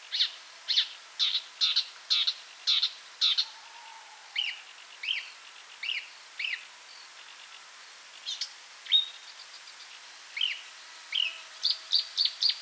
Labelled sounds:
Marsh Warbler (Acrocephalus palustris)
- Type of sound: song